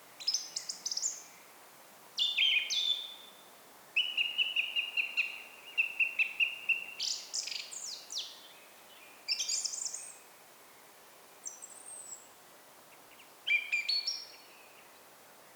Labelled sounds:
Song Thrush (Turdus philomelos)
- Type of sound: song